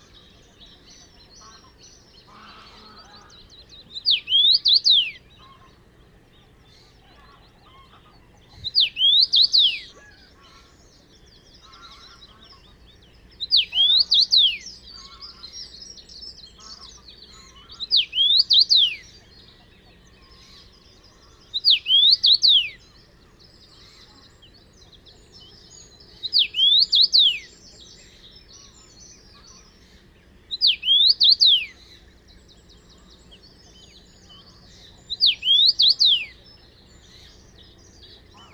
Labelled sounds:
Common Rosefinch (Carpodacus erythrinus)
- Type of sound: song